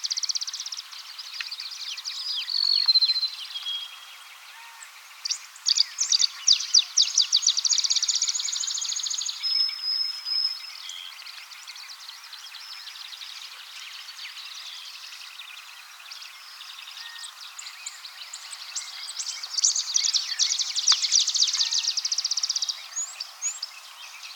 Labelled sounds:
Botteri's Sparrow (Peucaea botterii)
- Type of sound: song